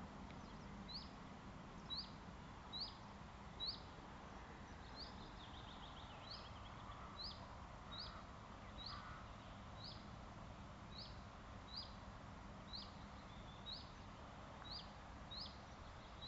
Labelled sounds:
Common Chiffchaff (Phylloscopus collybita)
- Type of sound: call